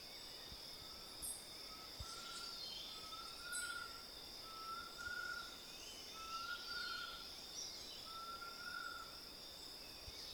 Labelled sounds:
Great Tinamou (Tinamus major)
- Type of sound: song
- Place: TCU Research Station, Costa Rica
- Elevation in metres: 700
- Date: 2011-03-15 06:00
- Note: Unseen bird, secondary forest/edge